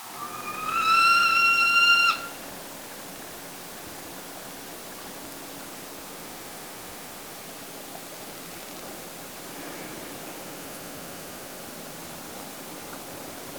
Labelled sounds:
Northern Saw-whet Owl (Aegolius acadicus)
- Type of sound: alarm call
- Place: Bridgeport State Park, Okanogan County, Washington, United States
- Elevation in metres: 300
- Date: 2018-12-30 06:30
- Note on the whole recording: Bird unseen in pines in campground responding to playback of tooting calls